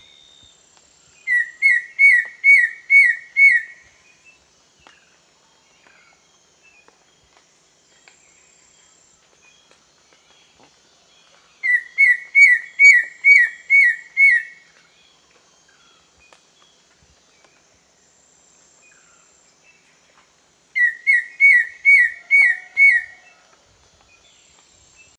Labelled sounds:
White-shouldered Antbird (Percnostola melanoceps)
- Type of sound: song